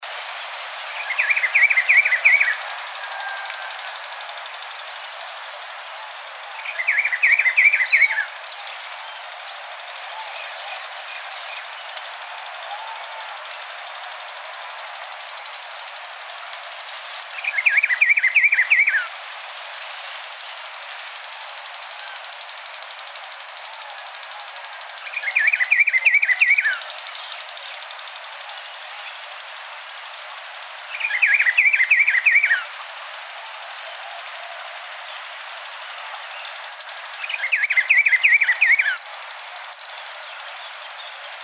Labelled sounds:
Rufous-browed Peppershrike (Cyclarhis gujanensis)
- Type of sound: song
- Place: El Corpus, Departamento de Choluteca, Honduras
- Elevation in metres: 90
- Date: 2020-01-14 07:00
- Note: Grabado en la Finca La Chaparrosa utilizando la Olympus LS-P4 con un wind shield, el dia era soleado